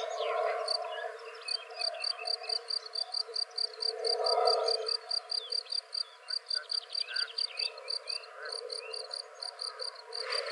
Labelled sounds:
Field Cricket (Gryllus campestris)
- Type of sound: song